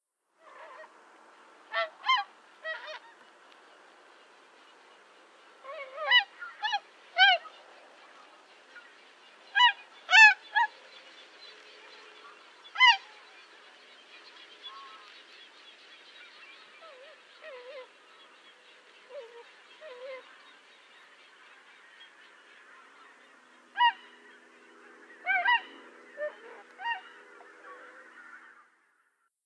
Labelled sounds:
Tundra Swan (Cygnus columbianus)
- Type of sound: flight call
- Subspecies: bewickii
- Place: Cloppenburg (near Bösel), Niedersachsen, Germany
- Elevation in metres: 0
- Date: 2017-11-17 17:00